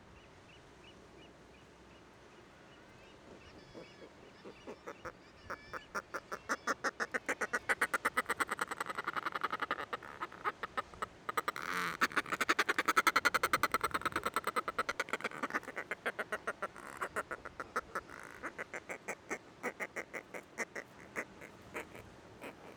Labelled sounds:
Northern Fulmar (Fulmarus glacialis)
- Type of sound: call